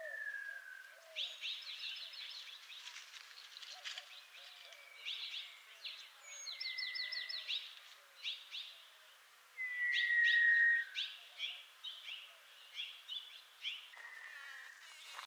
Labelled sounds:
Montezuma Quail (Cyrtonyx montezumae)
- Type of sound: duet